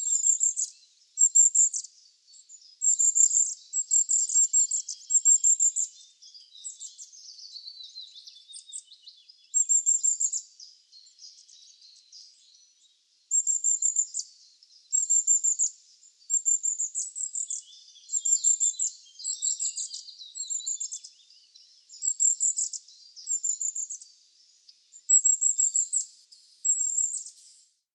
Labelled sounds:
Long-tailed Tit (Aegithalos caudatus)